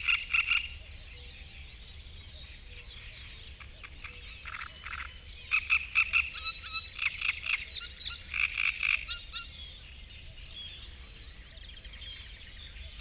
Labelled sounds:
Marsh Frog (Pelophylax ridibundus)
- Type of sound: advertisement call